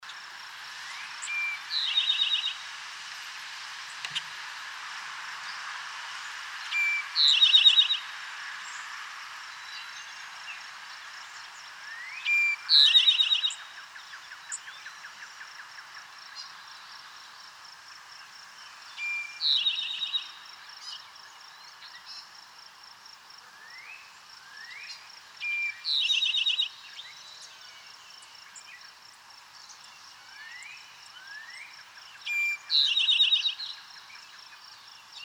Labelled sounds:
Eastern Towhee (Pipilo erythrophthalmus)
- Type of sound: song
- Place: Bald Mountain Park, North RA, Oakland County, MI, United States
- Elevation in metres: 280
- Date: 2016-07-08 08:30